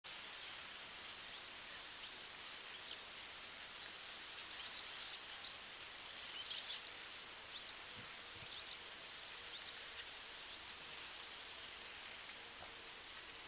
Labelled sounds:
Western Yellow Wagtail (Motacilla flava)
- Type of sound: flight call
- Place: brazo del este, sevilla, andalucía, Spain
- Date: 2016-08-13